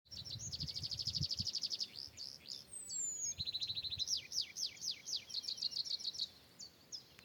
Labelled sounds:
Tree Pipit (Anthus trivialis)
- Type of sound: flight call, song
- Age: adult
- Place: Sila National Park, Province of Cosenza, Calabria, Italy
- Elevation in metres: 1600
- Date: 2023-06-05 10:17
- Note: B.d.-1°